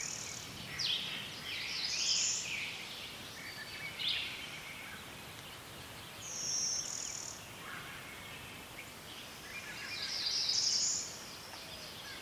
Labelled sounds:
Blue-winged Warbler (Vermivora cyanoptera)
- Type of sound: song